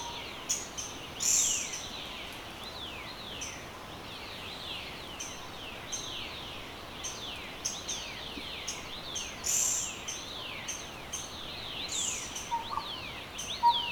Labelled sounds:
Collared Owlet (Taenioptynx brodiei)
- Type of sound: song